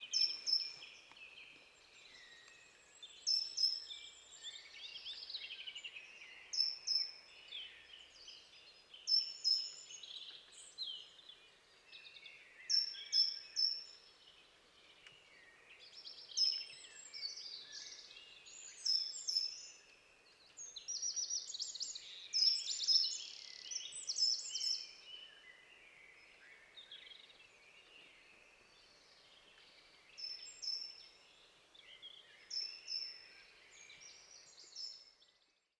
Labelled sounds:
Short-toed Treecreeper (Certhia brachydactyla)
- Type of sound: call
- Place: Burgohondo - el Tiemblo - Cebreros (Valle del Alberche y Tierra de Pinares) (near La Rinconada), Ávila, Castilla y León, Spain
- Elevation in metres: 750
- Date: 2022-03-09 18:30